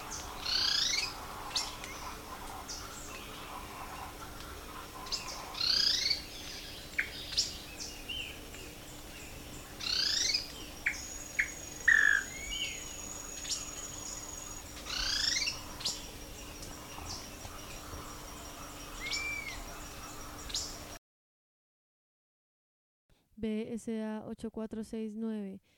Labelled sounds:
Black-tailed Myiobius (Myiobius atricaudus)